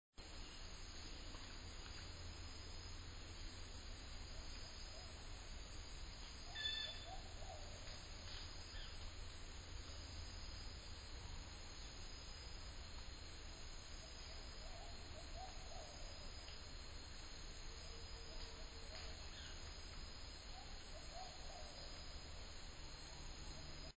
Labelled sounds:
White-bearded Manakin (Manacus manacus)
- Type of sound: alarm call, call
- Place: Manaus, Amazonas, Brazil
- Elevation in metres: 120
- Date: 2011-07-08 08:00